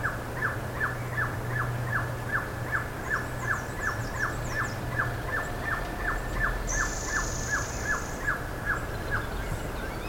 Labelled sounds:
Andean Guan (Penelope montagnii)
- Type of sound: call